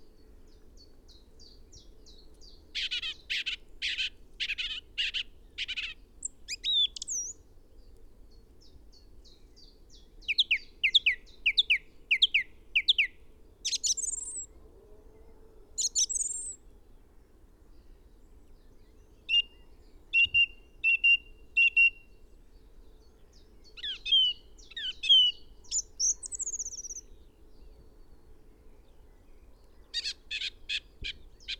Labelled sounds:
Song Thrush (Turdus philomelos)
- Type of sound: call